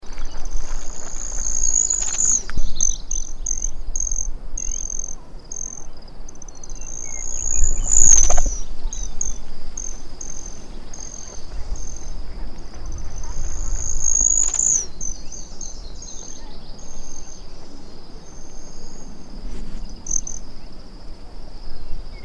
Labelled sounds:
Broad-tailed Hummingbird (Selasphorus platycercus)
- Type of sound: display sounds, wing whirr
- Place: Spring Brook Trail, El Dorado Spgs, Boulder County, Colorado, United States
- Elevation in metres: 1800
- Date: 2014-06-12 07:15